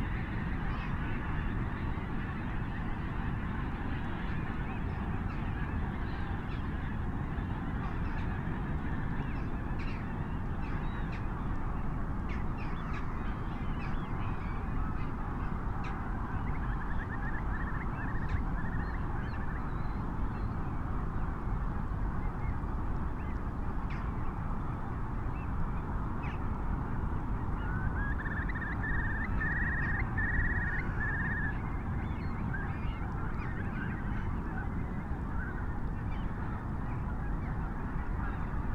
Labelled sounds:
Pink-footed Goose (Anser brachyrhynchus)